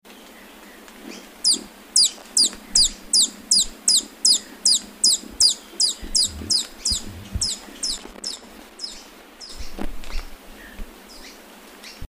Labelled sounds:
Scale-throated Hermit (Phaethornis eurynome)
- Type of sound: flight call
- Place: Juquitiba, São Paulo, Brazil
- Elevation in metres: 700
- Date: 2011-04-06 07:00